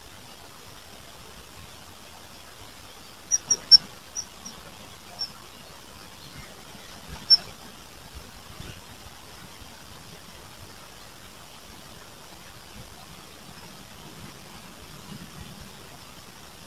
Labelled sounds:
Common Kingfisher (Alcedo atthis)
- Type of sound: call